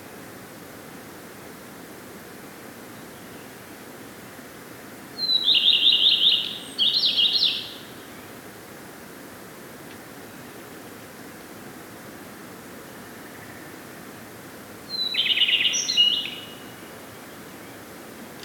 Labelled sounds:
Common Redstart (Phoenicurus phoenicurus)
- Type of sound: song